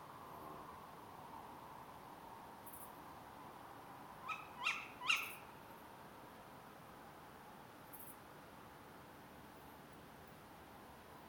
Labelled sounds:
Tawny Owl (Strix aluco)
- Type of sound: call
- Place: Great Britain (near Malmesbury), Wiltshire, England, United Kingdom
- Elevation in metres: 80
- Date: 2020-08-30 00:30